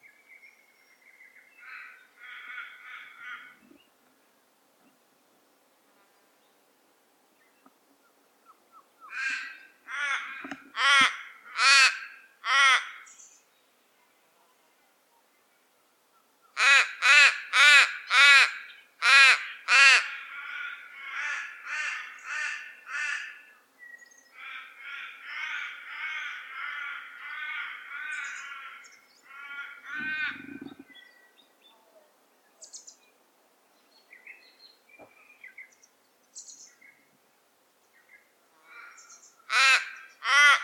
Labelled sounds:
Little Raven (Corvus mellori)
- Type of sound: song
- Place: Monarto Woodlands (near Monarto), The Rural City of Murray Bridge, South Australia, Australia
- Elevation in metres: 170
- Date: 2022-09-22 12:00
- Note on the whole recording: Two birds flying and circling low above the woodland canopy. Duet calls. Edit: Normalize -3db. Highpass filter 250hrz to 12db. Minor mic noise caused by twigs bumping against the wind breaker. Recorder: Zoom F3 recorder with Sennheiser ME66+K6 mic